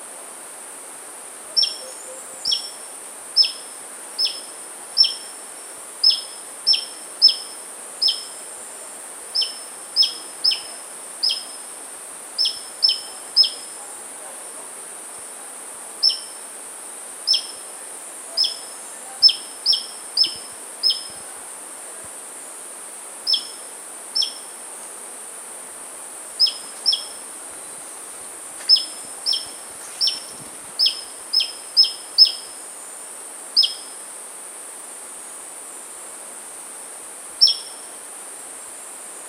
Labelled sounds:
Javan Tesia (Tesia superciliaris)
- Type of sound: call
- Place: Cipanas, Cianjur Regency, West Java, Indonesia
- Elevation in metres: 1600
- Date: 2001-09-08 09:50
- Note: 3 birds in undergrowth along summit trail at 1700m. Same birds as XC634442